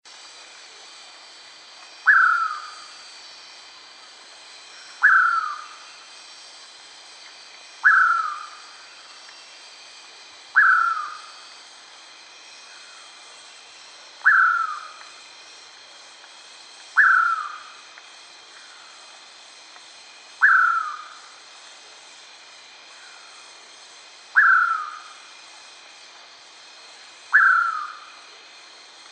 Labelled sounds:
Ocellated Poorwill (Nyctiphrynus ocellatus)
- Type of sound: song
- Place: Parque Estadual Chandless, Santa Rosa do Purus, Acre, Brazil
- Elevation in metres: 250
- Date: 2008-08-05 19:00
- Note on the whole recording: DCB 626-14